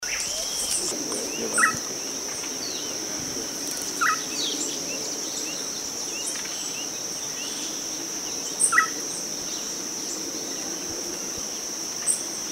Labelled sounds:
Buff-breasted Wren (Cantorchilus leucotis)
- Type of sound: call
- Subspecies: galbraithii
- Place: Torti, San Francisco Nature Reserve, Panama
- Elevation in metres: 200
- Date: 2009-01-19
- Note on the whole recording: Preliminary calls from two birds